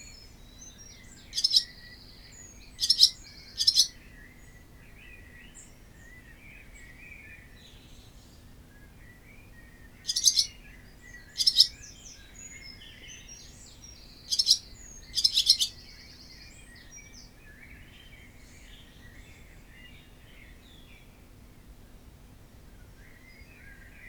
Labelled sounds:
Barn Swallow (Hirundo rustica)
- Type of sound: song